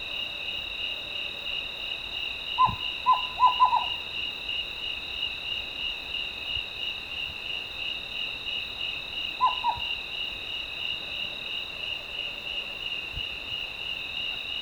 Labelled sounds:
Western Screech Owl (Megascops kennicottii)
- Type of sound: song